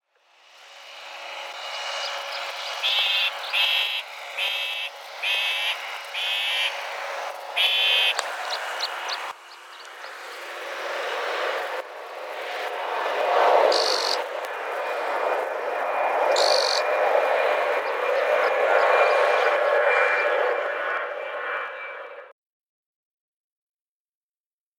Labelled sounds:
Great Grey Shrike (Lanius excubitor)
- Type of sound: call
- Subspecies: koenigi
- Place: Abona, Santa Cruz de Tenerife, Canarias, Spain
- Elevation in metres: 50
- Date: 2017-04-10 10:43